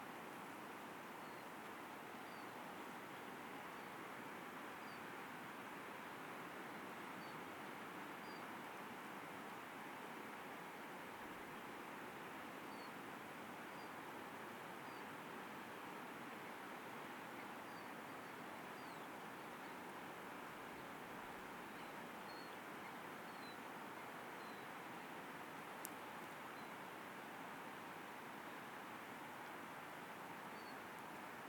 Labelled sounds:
Western Marsh Harrier (Circus aeruginosus)
- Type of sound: call
- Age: adult
- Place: Arrondissement de Quimper (near Tréguennec), Finistere, Brittany, France
- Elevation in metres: 10
- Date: 2022-04-14 20:19